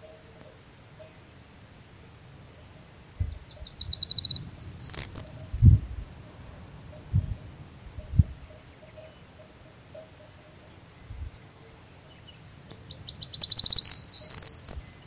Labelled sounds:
Corn Bunting (Emberiza calandra)
- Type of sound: song